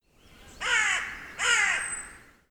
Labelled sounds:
Carrion Crow (Corvus corone)
- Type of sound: alarm call
- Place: Salvezines, Aude, Occitanie, France
- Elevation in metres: 1100
- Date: 2021-02-20 17:35